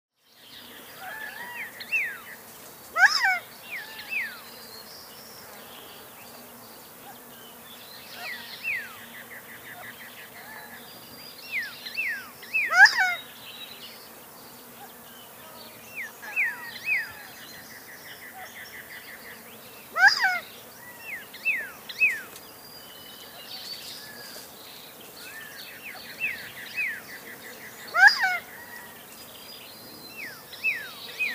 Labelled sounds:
Gambel's Quail (Callipepla gambelii)
- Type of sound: song
- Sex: male
- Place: bird feeders on Foothills Road, Portal, Arizona, United States
- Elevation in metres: 1400
- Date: 2015-05-01 13:05
- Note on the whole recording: perched on top of bush